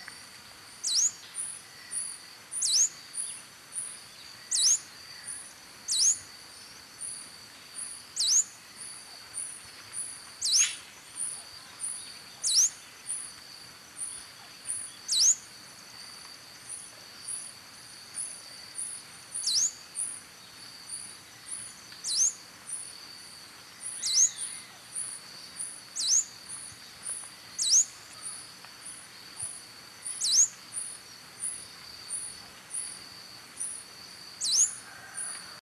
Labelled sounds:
Swallow-tailed Hummingbird (Eupetomena macroura)
- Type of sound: dawn song